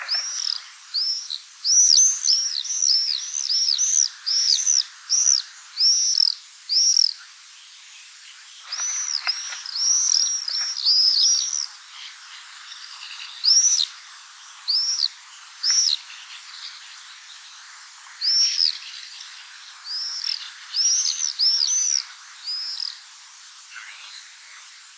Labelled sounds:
Common Swift (Apus apus)
- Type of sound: flight call
- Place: Hyères, Var, Provence-Alpes-Côte d'Azur, France
- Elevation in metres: 0
- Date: 2017-04-27 18:30